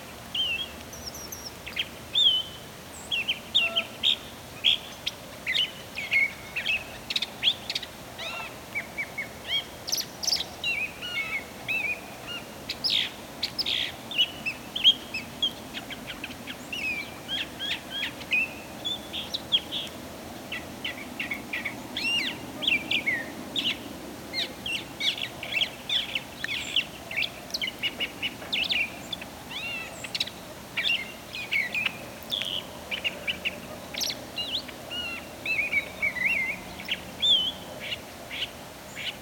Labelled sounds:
Crissal Thrasher (Toxostoma crissale)
- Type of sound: song
- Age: adult
- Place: Bosque del Apache NWR, Socorro Co., NM. Visitors Center, United States
- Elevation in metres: 1400
- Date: 2021-01-14 9:54
- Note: natural vocalization from the top of a 20 foot tall tree